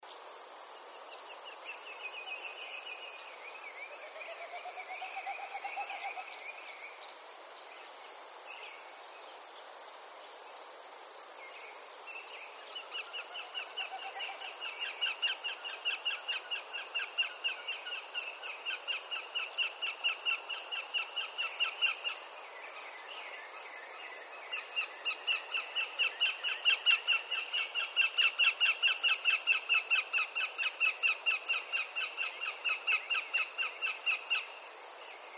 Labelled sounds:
Greater Yellowlegs (Tringa melanoleuca)
- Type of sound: call
- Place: Lower McKinley River, Denali National Park, Alaska, United States
- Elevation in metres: 223
- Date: 2013-06-08 05:18